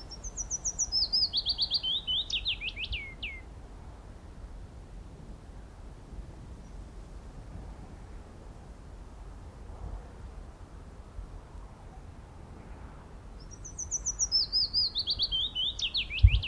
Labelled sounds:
Willow Warbler (Phylloscopus trochilus)
- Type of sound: song